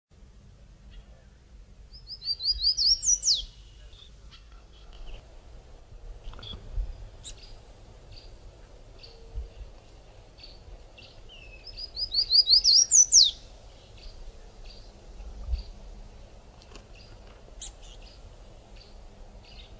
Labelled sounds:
Golden-crowned Warbler (Basileuterus culicivorus)
- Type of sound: call, song
- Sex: female, male
- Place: Parque Nacional El Palmar, Colón, Entre Ríos, Argentina
- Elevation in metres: 30
- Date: 1984-08-19 09:30
- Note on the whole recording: Songs and calls of a warbler pair following a mixed flock in riparian woodland. The warblers perched no more than 5 m from the ground